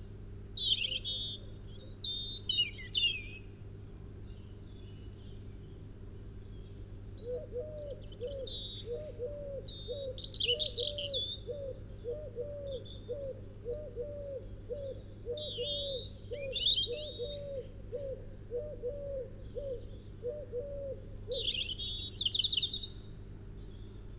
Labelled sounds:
European Robin (Erithacus rubecula)
- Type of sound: song